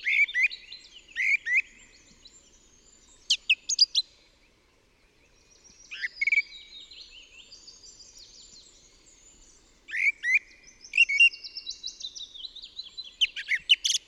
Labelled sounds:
Mistle Thrush (Turdus viscivorus)
- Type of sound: song